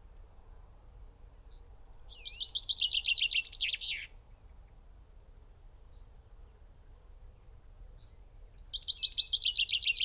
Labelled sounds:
Common Chaffinch (Fringilla coelebs)
- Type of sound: song